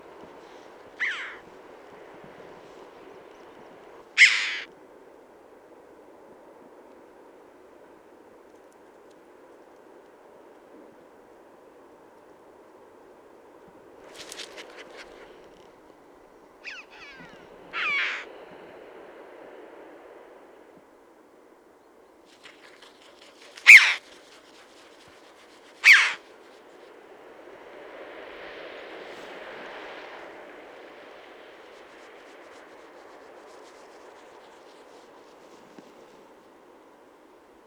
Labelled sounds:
Red-billed Chough (Pyrrhocorax pyrrhocorax)
- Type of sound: flight call
- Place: Armorique Natural Regional Park (near Ouessant), Finistère, Bretagne, France
- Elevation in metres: 30
- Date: 2018-11-02 09:00